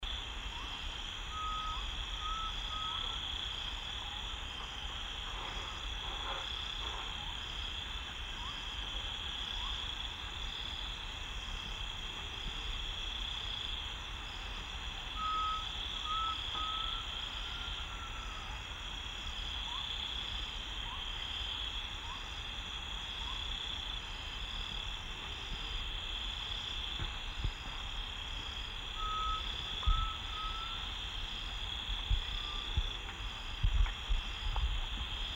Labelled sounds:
Undulated Tinamou (Crypturellus undulatus)
- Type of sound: Song
- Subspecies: yapura
- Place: dawn Colombia Finca La Pradera, Parroquia Remolinos, Municipio Puerto Lopez, Meta, Colombia
- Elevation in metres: 400
- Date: 2000-04-18